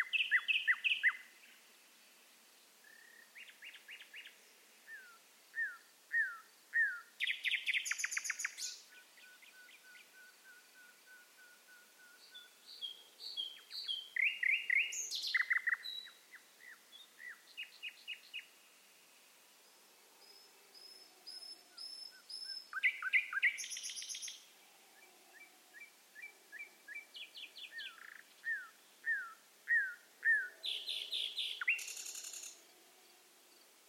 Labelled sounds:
Common Nightingale (Luscinia megarhynchos)
- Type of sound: song